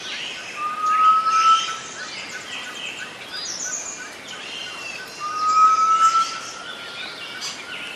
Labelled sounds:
Hill Partridge (Arborophila torqueola)
- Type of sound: call
- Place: Bardia National Park, Churia Hill, Nepal
- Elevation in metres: 550
- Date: 2015-05-17 09:30